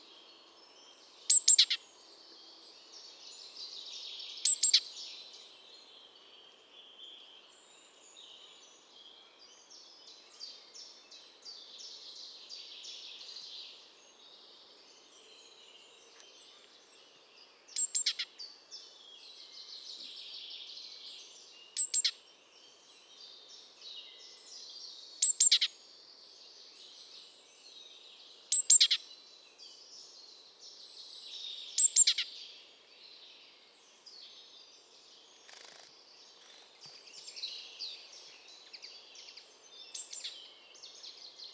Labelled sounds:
Great Tit (Parus major)
- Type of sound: call
- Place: Ville-d'Avray, Hauts-de-Seine, Île-de-France, France
- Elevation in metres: 130
- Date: 2020-04-04 07:00
- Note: Variante : cris très explosifs pouvant rappeler la Mésange nonnette